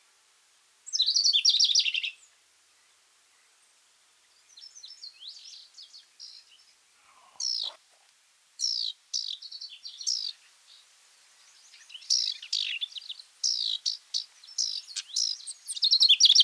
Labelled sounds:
House Wren (Troglodytes aedon)